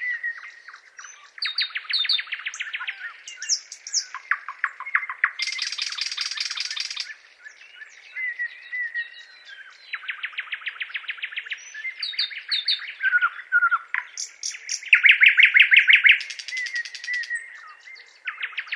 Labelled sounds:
Thrush Nightingale (Luscinia luscinia)
- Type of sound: song